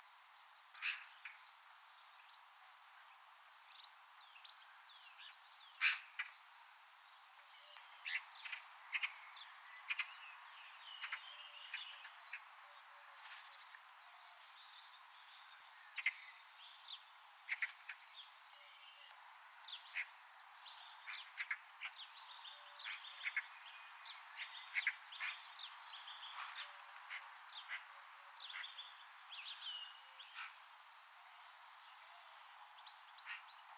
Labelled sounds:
Eurasian Magpie (Pica pica)
- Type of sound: call, flight call
- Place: Montardon, Pyrénées-Atlantiques, Aquitaine, France
- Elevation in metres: 200
- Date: 2021-03-27 09:30